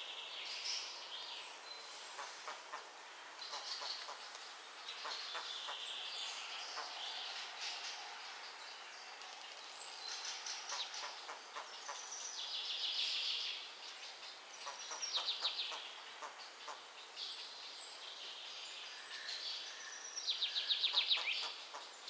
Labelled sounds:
Grey Heron (Ardea cinerea)